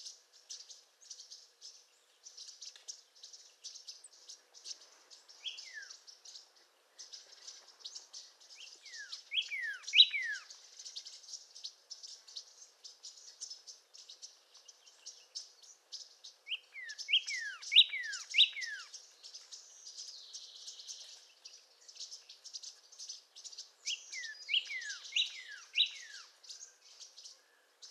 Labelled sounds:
Northern Cardinal (Cardinalis cardinalis)
- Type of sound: song